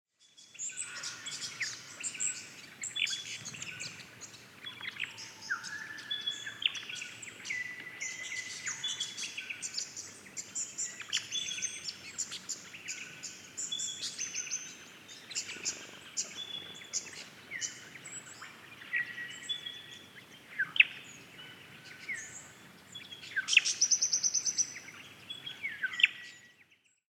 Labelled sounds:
Brown Thornbill (Acanthiza pusilla)
- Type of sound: call, song
- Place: Mummel Gulf National Park, New South Wales, Australia
- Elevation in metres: 1200
- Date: 2020-06-25 08:30